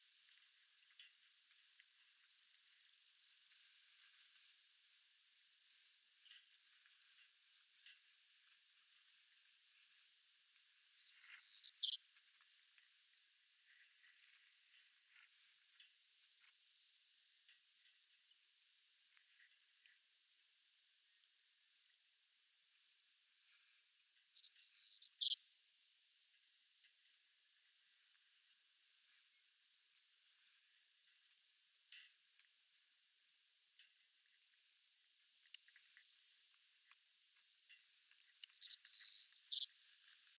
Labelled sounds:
Savannah Sparrow (Passerculus sandwichensis)
- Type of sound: song